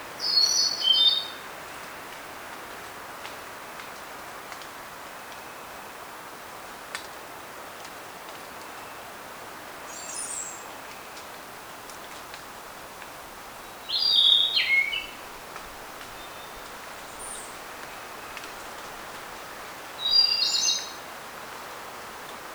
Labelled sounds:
Ruddy-capped Nightingale-Thrush (Catharus frantzii)
- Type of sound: song